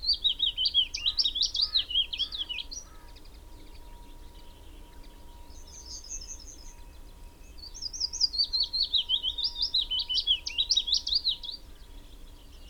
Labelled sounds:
Willow Warbler (Phylloscopus trochilus)
- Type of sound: song